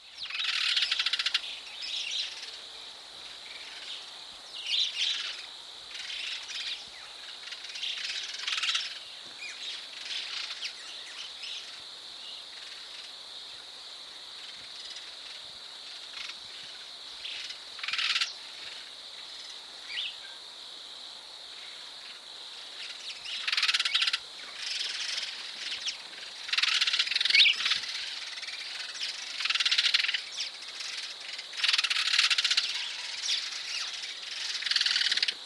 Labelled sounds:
Cape Sparrow (Passer melanurus)
- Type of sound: alarm call, call
- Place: Karoo Gariep Nature Reserve, Hanover, Northern Cape, South Africa
- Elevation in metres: 1300
- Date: 2020-10-15 18:50
- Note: Calls from roosting birds